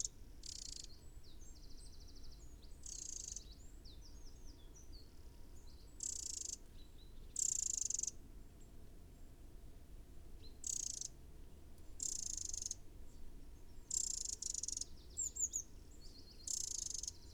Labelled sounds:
Eurasian Wren (Troglodytes troglodytes)
- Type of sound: call